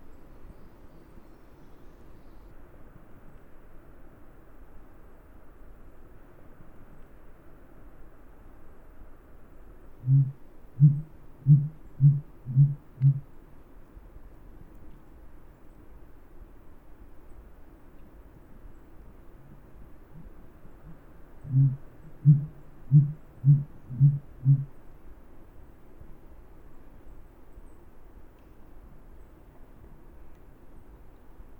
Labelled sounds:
Sooty Grouse (Dendragapus fuliginosus)
- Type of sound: song